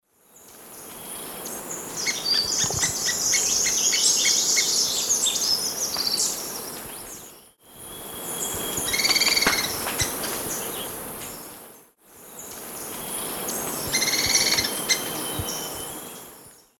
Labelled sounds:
Plumbeous-crowned Tyrannulet (Phyllomyias plumbeiceps)
- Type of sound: call
- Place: Napo: Volcán Sumaco, Ecuador
- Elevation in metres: 1600
- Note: Moore et al. 2013: Bird Sounds of Ecuador DVD intervals shortened